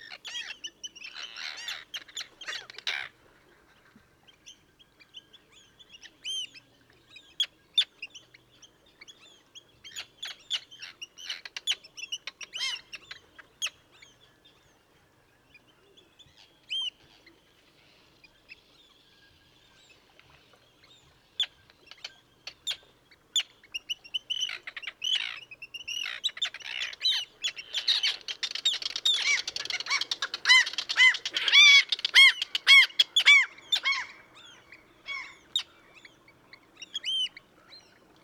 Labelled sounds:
Common Gull (Larus canus)